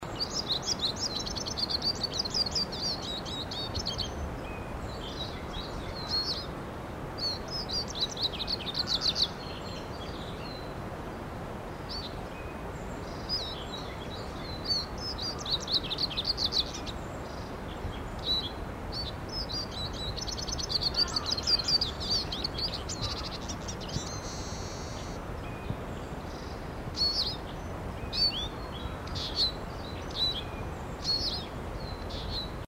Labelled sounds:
Eurasian Siskin (Spinus spinus)
- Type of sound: song
- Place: Yuzhno-Sakhalinsk, Gorod Yuzhno-Sakhalinsk, Sakhalin Oblast, Russian Federation
- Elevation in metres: 110
- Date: 2013-07-12 15:30